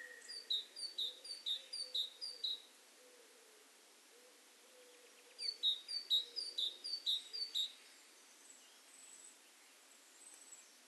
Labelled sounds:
Greater Spotted Eagle (Clanga clanga)
- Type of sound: call